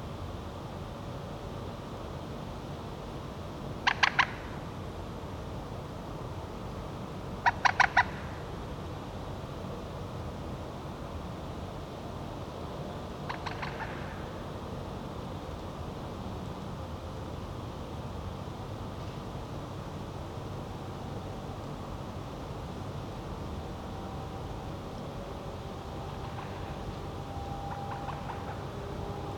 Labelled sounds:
Common Moorhen (Gallinula chloropus)
- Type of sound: nocturnal flight call